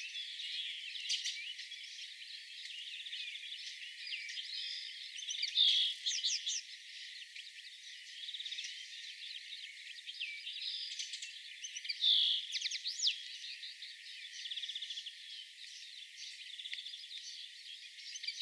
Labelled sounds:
Common Linnet (Linaria cannabina)
- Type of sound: song